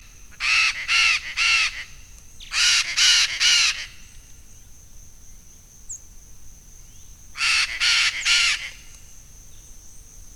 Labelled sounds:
Chestnut-fronted Macaw (Ara severus)
- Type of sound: call
- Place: Carajás, Salobo area, Pará, Brazil
- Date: 2005-01-12 10:00
- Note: ID certainty 100%. (Archiv. tape 352 side B track 26 seq. A)